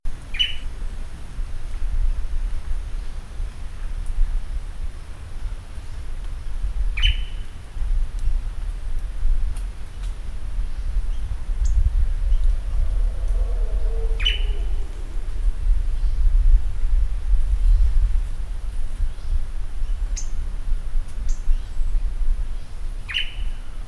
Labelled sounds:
Black-faced Antthrush (Formicarius analis)
- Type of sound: call
- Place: Pipeline Road, Soberania National Park, Panama
- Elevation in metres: 70
- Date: 2017-12-17 11:57